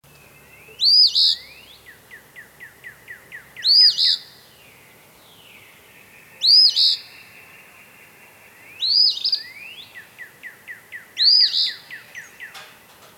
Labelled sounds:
Eastern Phoebe (Sayornis phoebe)
- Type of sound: song
- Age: adult
- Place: Brookline, Hillsborough County, New Hampshire, United States
- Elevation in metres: 70
- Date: 2020-04-05 10:30